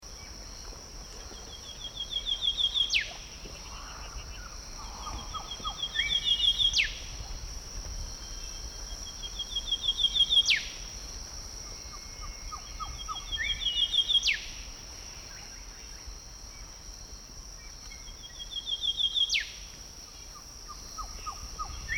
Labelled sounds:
White-bellied Whistler (Pachycephala leucogastra)
- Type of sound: song
- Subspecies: leucogastra
- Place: Varirata National Park, Central Province, Papua New Guinea
- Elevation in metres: 750
- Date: 1996-08-19
- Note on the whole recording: Second cut after playback. Reference: NG6-7: 1:04:25-